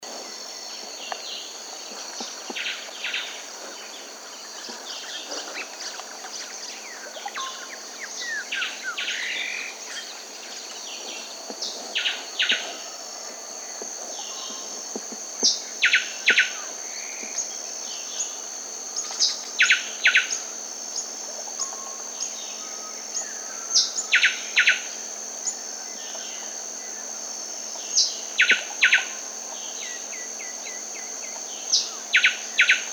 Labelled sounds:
Buff-breasted Wren (Cantorchilus leucotis)
- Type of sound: call, song
- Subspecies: bogotensis
- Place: PNN Amacaycau, Leticia, Amazonas, Colombia
- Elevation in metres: 110